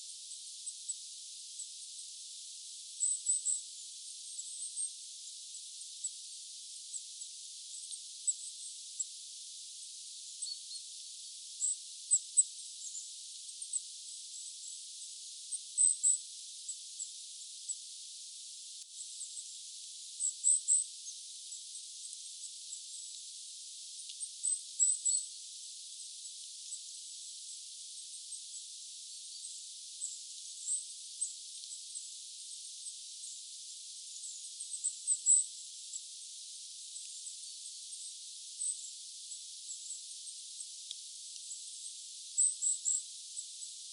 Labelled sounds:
Goldcrest (Regulus regulus)
- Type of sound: call